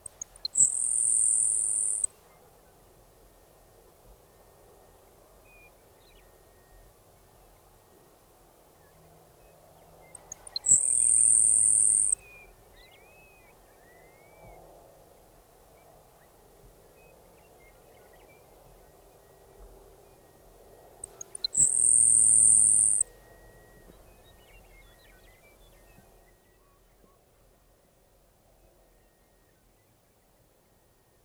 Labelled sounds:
Grasshopper Sparrow (Ammodramus savannarum)
- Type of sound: song